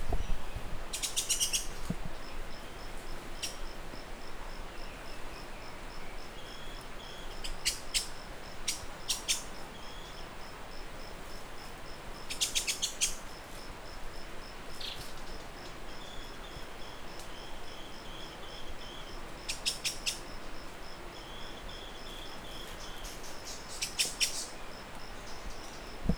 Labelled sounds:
Red-crowned Ant Tanager (Habia rubica)
- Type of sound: call
- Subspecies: alfaroana
- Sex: female, male
- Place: Santa Maria Ranger Station, Rincon de la Vieja National Park, Liberia, Provincia de Guanacaste, Costa Rica
- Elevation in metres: 850
- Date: 2023-10-15 09:30